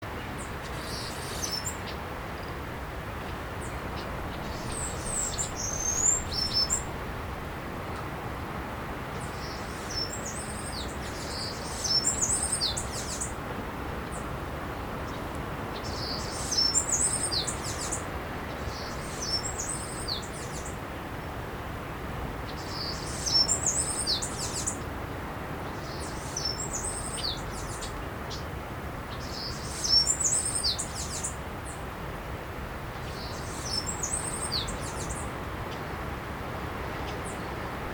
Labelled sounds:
Bananaquit (Coereba flaveola)
- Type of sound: song
- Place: Puerto Plata, Dominican Republic
- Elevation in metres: 60
- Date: 2015-01-25 08:00